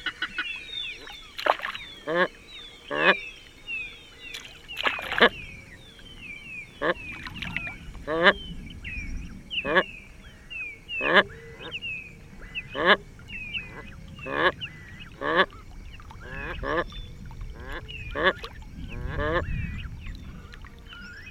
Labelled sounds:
Orinoco Goose (Neochen jubata)
- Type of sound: call